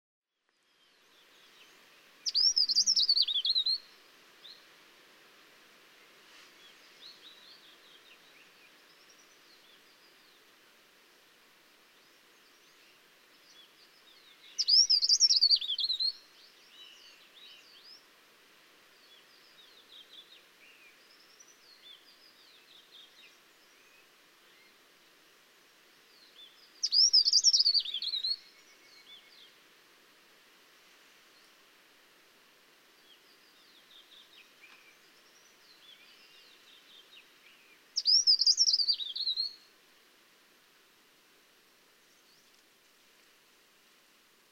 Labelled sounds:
Scaly-breasted Cupwing (Pnoepyga albiventer)
- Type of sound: song
- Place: Sattal, Nainital, Uttarakhand, India
- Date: 2019-04-14 10:00